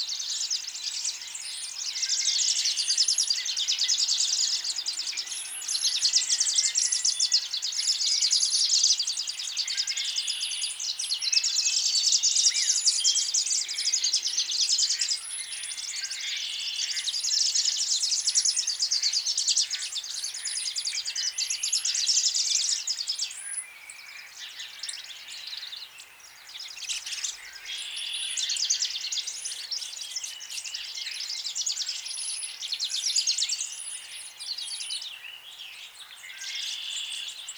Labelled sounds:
Chipping Sparrow (Spizella passerina)